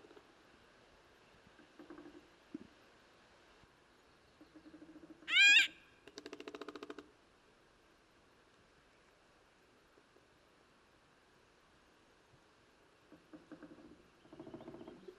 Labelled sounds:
Acorn Woodpecker (Melanerpes formicivorus)